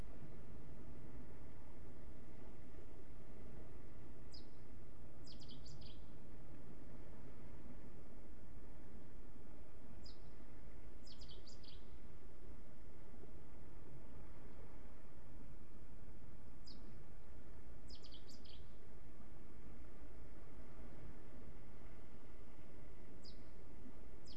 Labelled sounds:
Cetti's Warbler (Cettia cetti)
- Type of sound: song
- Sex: male
- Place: Gozo (near Xagħra), Malta
- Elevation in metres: 40
- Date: 2020-04-18 04:30
- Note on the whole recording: Yelkouan Shearwater at 4:57. Completely unmodified recording. SM4 at 0db gain